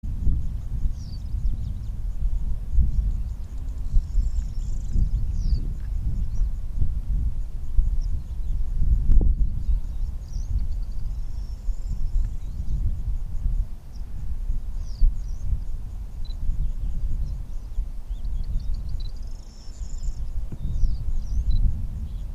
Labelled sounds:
Corn Bunting (Emberiza calandra)
- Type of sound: song
- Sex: male
- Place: adriano, dos hermanas, sevilla, andalucía, Spain
- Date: 2014-05-06
- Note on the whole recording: Two males singing. A litle villaje with plantations mixed with natural vegetation, and a river near it. Dos machos rivalizando por el territorio. un pequeño pueblo rodeado de un mosaico de cultivos y vegetación natural con un pequeño río cerca